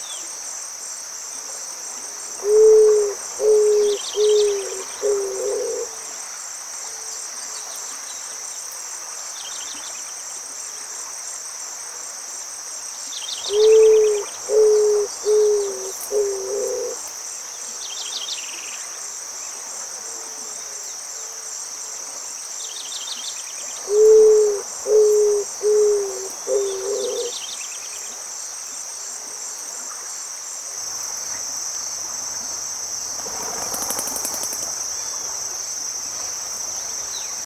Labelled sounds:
Eared Dove (Zenaida auriculata)
- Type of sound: song